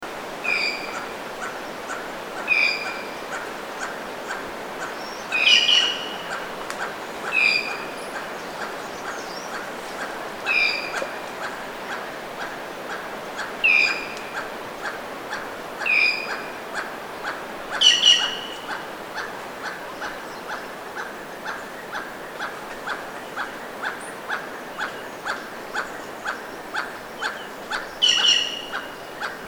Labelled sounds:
Green Jay (Cyanocorax luxuosus)
- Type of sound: call
- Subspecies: confusus
- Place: Rancho San Francisco, above La Concordia, Chiapas, Mexico
- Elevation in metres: 1700
- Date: 2015-03-15 09:57